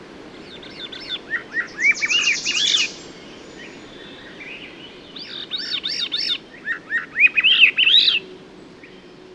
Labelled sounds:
Swainson's Thrush (Catharus ustulatus)
- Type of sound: song
- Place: Olympia, Thurston County, Washington, United States
- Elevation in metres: 40
- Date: 2014-06-16 18:36